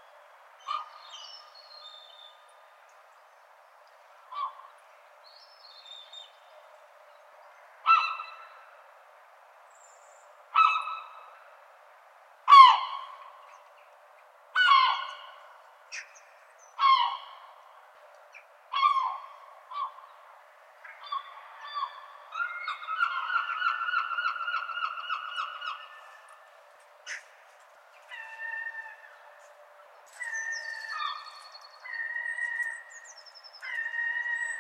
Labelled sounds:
European Herring Gull (Larus argentatus)